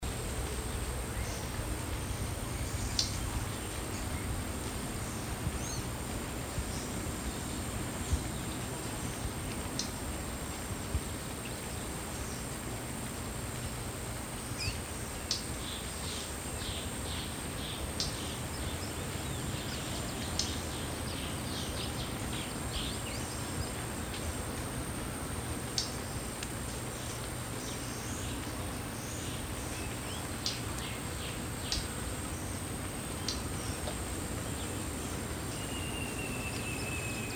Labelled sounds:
Green Kingfisher (Chloroceryle americana)
- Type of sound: call
- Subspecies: cabanisii
- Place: Esmeraldas: Same, Ecuador
- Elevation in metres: 8
- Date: 2012-02-10